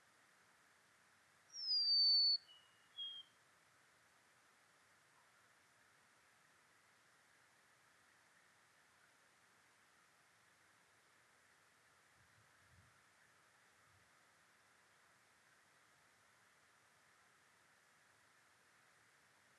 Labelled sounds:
Golden-crowned Sparrow (Zonotrichia atricapilla)
- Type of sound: song